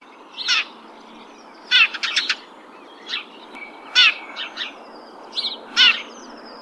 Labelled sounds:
Eurasian Tree Sparrow (Passer montanus)
- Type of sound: alarm call
- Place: Mietoistenlahti, Mynämäki, Southwest Finland, Finland
- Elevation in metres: 0
- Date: 2011-04-28 07:00